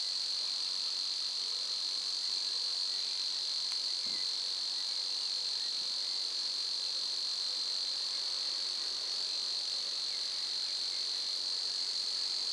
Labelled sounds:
Savi's Warbler (Locustella luscinioides)